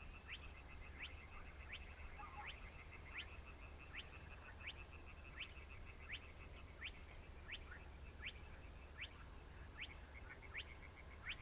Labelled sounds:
Spotted Crake (Porzana porzana)
- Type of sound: song